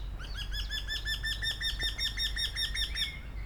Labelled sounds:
Eurasian Wryneck (Jynx torquilla)
- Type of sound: song
- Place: Beobachtungsturm NSG Ochsenweide (WTM), Niedersachsen, Germany
- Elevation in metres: 0
- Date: 2020-05-20 17:00
- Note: Tonaufnahme von einem der drei rastenden Ind.; am nächsten Tag schon abgezogen